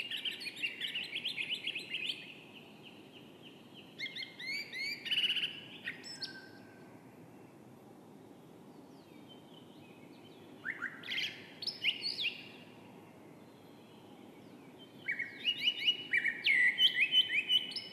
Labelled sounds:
Chinese Blackbird (Turdus mandarinus)